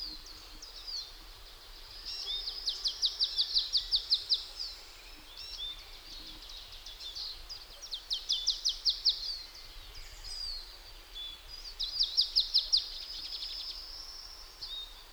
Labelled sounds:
Marsh Tit (Poecile palustris)
- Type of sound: song